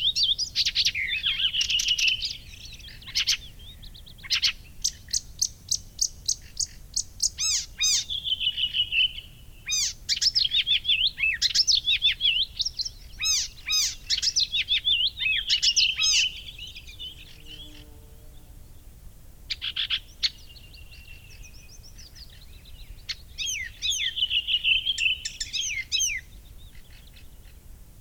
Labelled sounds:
Icterine Warbler (Hippolais icterina)
- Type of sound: song